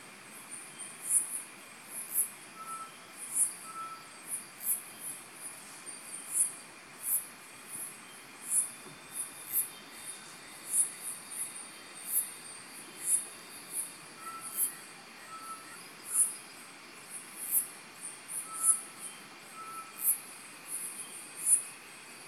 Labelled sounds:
Mountain Scops Owl (Otus spilocephalus)
- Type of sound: song
- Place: Fraser's Hill, Pahang, Malaysia
- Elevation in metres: 1200
- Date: 2018-01-14 20:30
- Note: Deletion mid recording of passing vehicle and talking. Results in shortened interval before final vocalization in the sequence